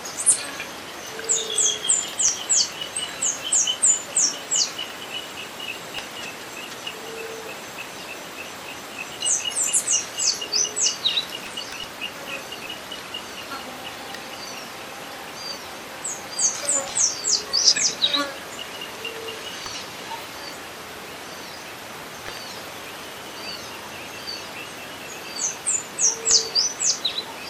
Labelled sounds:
Orange-headed Tanager (Thlypopsis sordida)
- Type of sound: song
- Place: Sítio Pau Preto, Potengi-CE, Ceará, Brazil
- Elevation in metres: 550
- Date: 2019-01-05 7:03